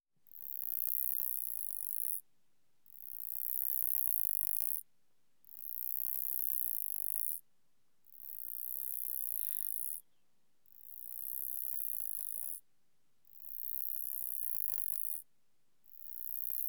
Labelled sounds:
Rough Saddle Bush-cricket (Uromenus rugosicollis)
- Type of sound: calling song
- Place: Prats-de-Sournia, Pyrénées-Orientales, Occitanie, France
- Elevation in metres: 750
- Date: 2023-11-04 16:25
- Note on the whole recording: d100 + 2x em258 module